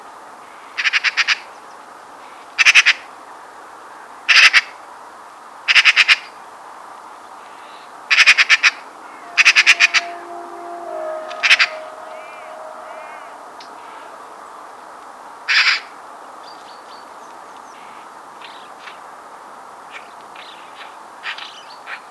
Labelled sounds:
Eurasian Magpie (Pica pica)
- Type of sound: call
- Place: Davron, Yvelines, Île-de-France, France
- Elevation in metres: 110
- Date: 2021-09-03 07:00